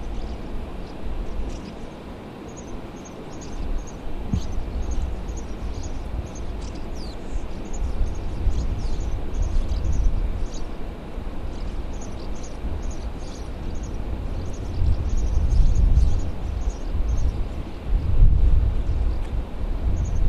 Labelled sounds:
Common House Martin (Delichon urbicum)